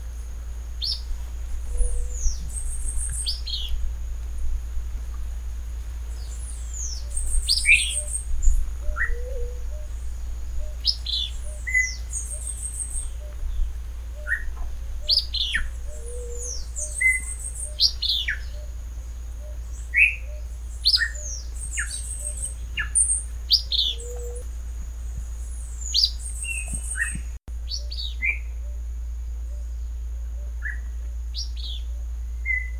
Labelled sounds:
Willow Flycatcher (Empidonax traillii)
- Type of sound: song
- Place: San Francisco Nature Reserve, Torti, Panama
- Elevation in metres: 320
- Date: 2018-01-08 10:02